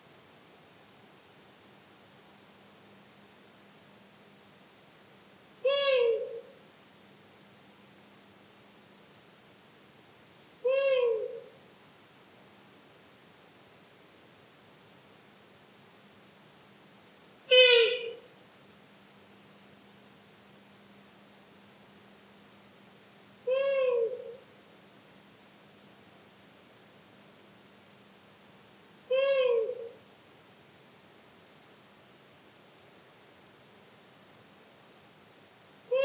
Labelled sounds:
Long-eared Owl (Asio otus)
- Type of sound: song